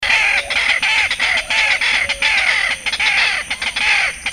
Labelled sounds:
Mangrove Rail (Rallus longirostris)
- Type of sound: call
- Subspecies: berryorum
- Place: Chomes, Puntarenas, Costa Rica
- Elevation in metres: 0
- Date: 2013-10-06 07:30
- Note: No modification to recording. Response to playback from scrubby Black Mangroves at shrimp ponds